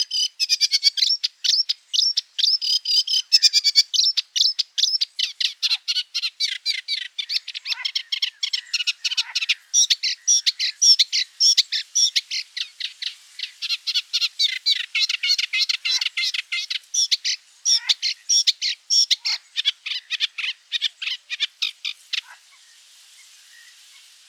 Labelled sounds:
Eurasian Reed Warbler (Acrocephalus scirpaceus)
- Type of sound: song